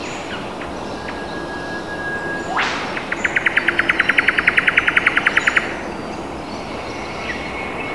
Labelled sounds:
Lewin's Honeyeater (Meliphaga lewinii)
- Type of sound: song
- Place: Maroochy Wetlands, Bli Bli, Queensland, Australia
- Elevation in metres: 10
- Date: 2015-07-07 07:36